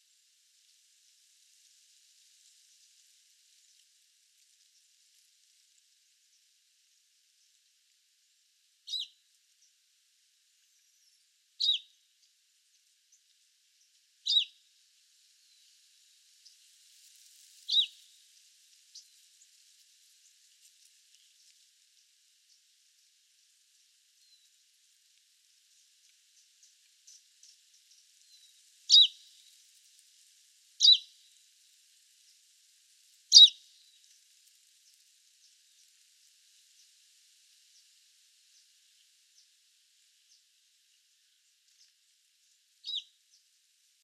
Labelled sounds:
Painted Whitestart (Myioborus pictus)
- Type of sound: dawn calling